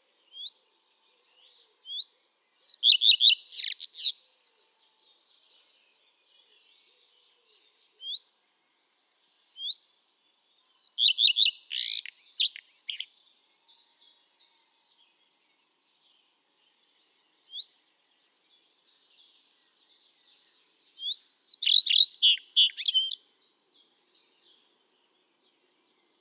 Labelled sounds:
Common Redstart (Phoenicurus phoenicurus)
- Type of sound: song